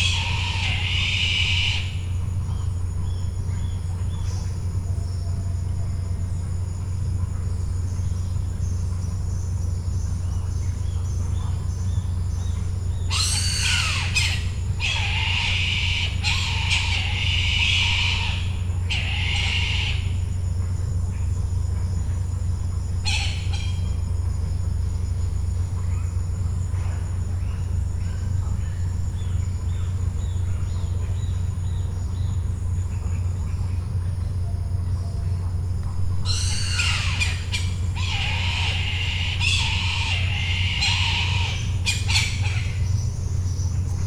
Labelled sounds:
Yellow-headed Caracara (Milvago chimachima)
- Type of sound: song